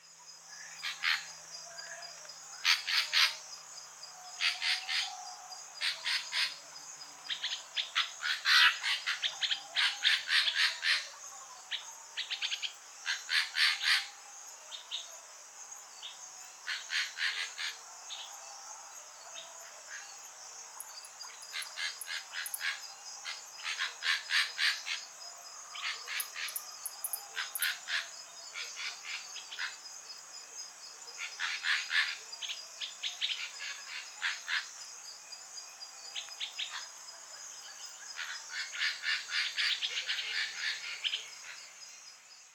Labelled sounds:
White-crowned Robin-Chat (Cossypha albicapillus)
- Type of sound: call
- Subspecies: albicapillus
- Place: Sandicoly (palmeraie), Fatick, Senegal
- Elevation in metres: 10
- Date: 2019-12-25 18:45
- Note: A couple of birds calling at dusk